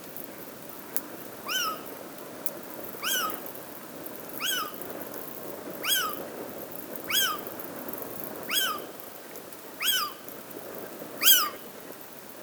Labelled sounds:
Little Owl (Athene noctua)